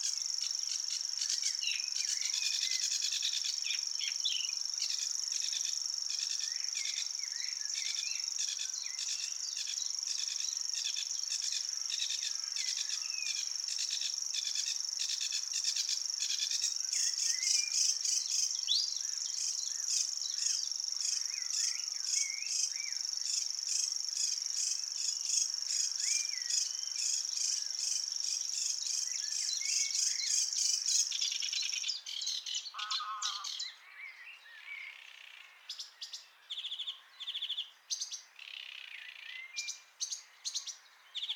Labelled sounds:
Common Grasshopper Warbler (Locustella naevia)
- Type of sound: song